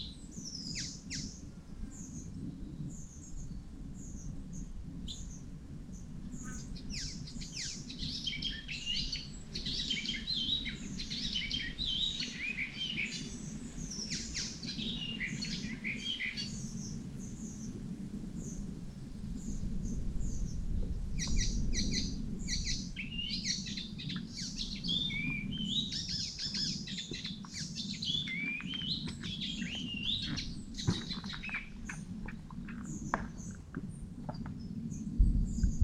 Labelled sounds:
Icterine Warbler (Hippolais icterina)
- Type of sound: song